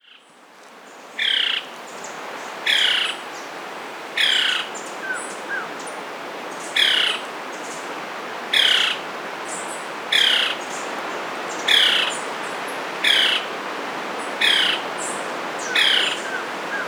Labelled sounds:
Collared Trogon (Trogon collaris)
- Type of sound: call, song
- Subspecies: aurantiiventris
- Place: El Valle, Antón, Antón, Coclé Province, Panama
- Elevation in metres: 900
- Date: 2020-03-09 15:00